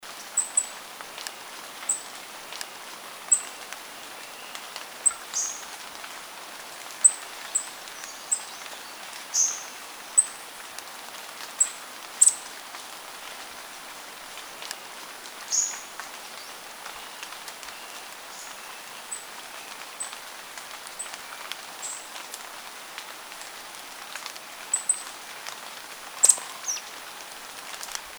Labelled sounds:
Red-breasted Pygmy Parrot (Micropsitta bruijnii)
- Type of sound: call, flight call
- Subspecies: rosea
- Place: Chupukama Ridge Guadalcanal 1360m, Solomon Islands
- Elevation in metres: 1340
- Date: 2015-09-12 12:31
- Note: Same birds as on XC283807. [Thanks to AMNH for allowing me to join their CEPF-funded expedition]